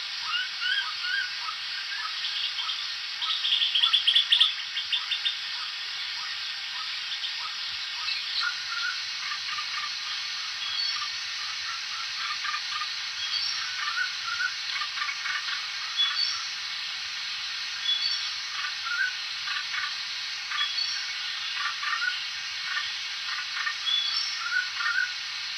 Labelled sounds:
Black-capped Bulbul (Rubigula melanicterus)